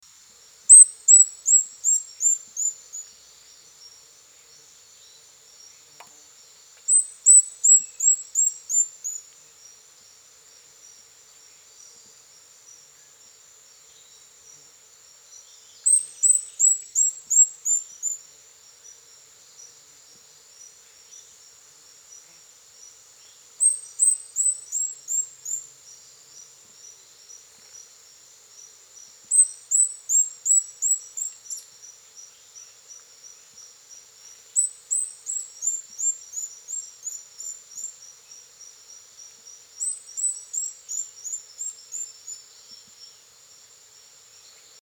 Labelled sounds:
Golden-spangled Piculet (Picumnus exilis)
- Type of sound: song
- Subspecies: exilis
- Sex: male
- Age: adult
- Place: Uruçuca, Uruçuca, Bahia, Brazil
- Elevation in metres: 150
- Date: 2021-01-23 07:30